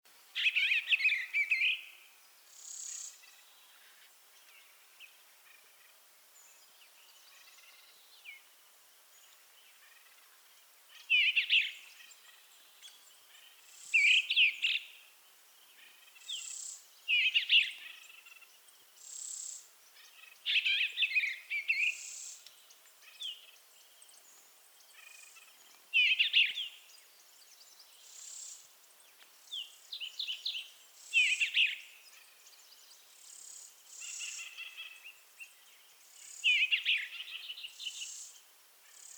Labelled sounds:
Eastern Bluebird (Sialia sialis)
- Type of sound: song
- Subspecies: fulva
- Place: Mesa El Campanero, Yécora, Sonora, Mexico
- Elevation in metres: 2000
- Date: 2006-07-10 06:45
- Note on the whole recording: second recording of this individual, the other is XC452141